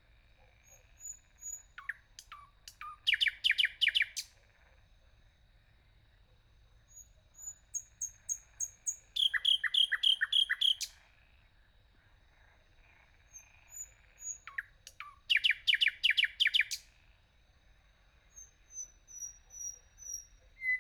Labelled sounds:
Thrush Nightingale (Luscinia luscinia)
- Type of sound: song